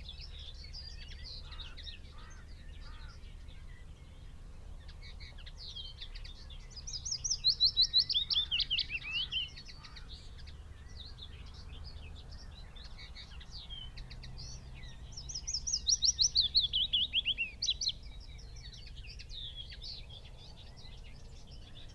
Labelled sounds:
Willow Warbler (Phylloscopus trochilus)
- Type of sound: song